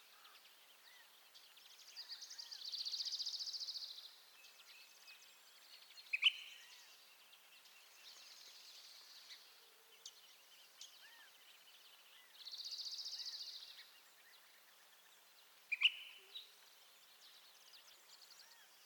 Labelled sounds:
Ash-throated Flycatcher (Myiarchus cinerascens)
- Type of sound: call